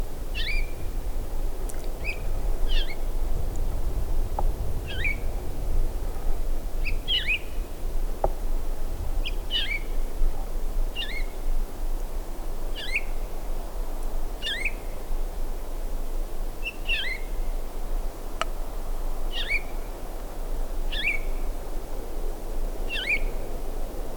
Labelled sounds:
Tenerife Blue Chaffinch (Fringilla teydea)
- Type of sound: call
- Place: Abona (near Vilaflor), Santa Cruz de Tenerife, Canarias, Spain
- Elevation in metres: 1700
- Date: 2017-01-10 16:30